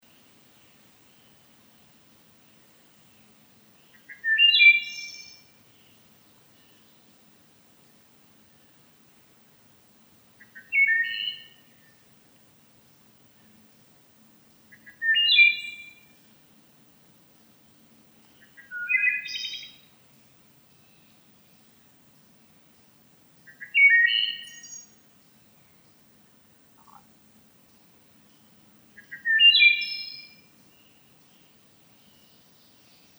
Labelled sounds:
Wood Thrush (Hylocichla mustelina)
- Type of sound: song
- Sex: male
- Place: Monson Center, Hollis, Hillsborough County, New Hampshire, United States
- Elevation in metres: 170
- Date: 2018-07-02 10:00